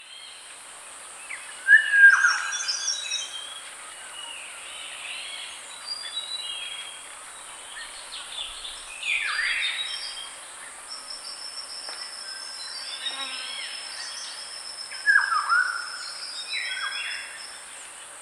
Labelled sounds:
Maroon Oriole (Oriolus traillii)
- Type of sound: song
- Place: Doi Pha Hom Pok, Thailand
- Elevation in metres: 1200
- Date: 2016-03-04 09:30